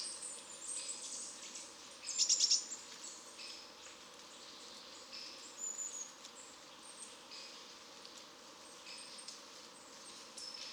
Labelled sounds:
Great Tit (Parus major)
- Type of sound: call